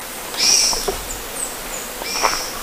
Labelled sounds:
Jamaican Blackbird (Nesopsar nigerrimus)
- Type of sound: call
- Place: Ecclesdown, Portland, Jamaica
- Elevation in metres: 220
- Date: 2010-04-12 08:45